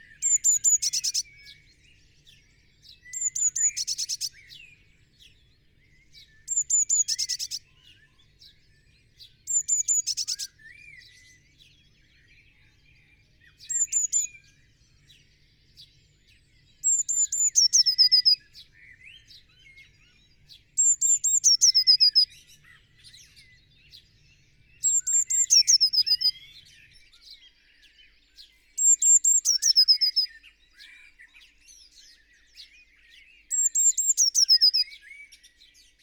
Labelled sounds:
Eurasian Blue Tit (Cyanistes caeruleus)